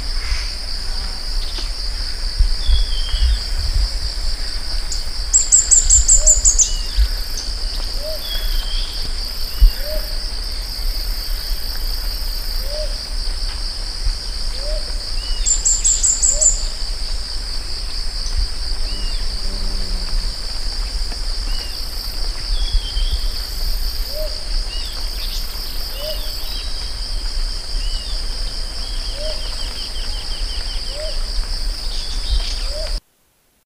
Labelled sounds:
Philippine Cuckoo-Dove (Macropygia tenuirostris)
- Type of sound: song